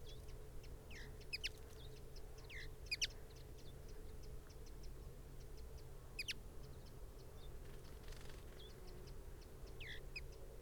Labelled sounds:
Common Linnet (Linaria cannabina)